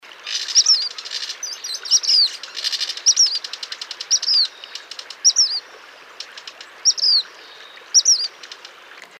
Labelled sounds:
Green Kingfisher (Chloroceryle americana)
- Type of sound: call
- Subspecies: hachisukai
- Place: Presa Chiculi, Rio Yaqui, Sonora, Mexico
- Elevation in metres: 40
- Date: 2014-12-12 07:01